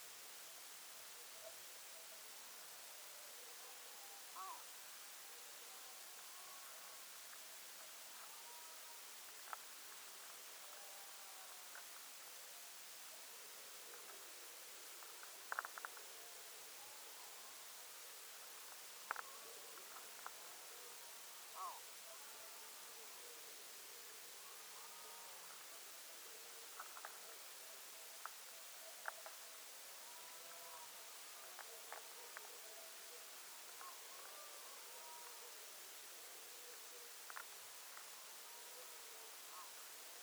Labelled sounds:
Eurasian Bittern (Botaurus stellaris)
- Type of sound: nocturnal flight call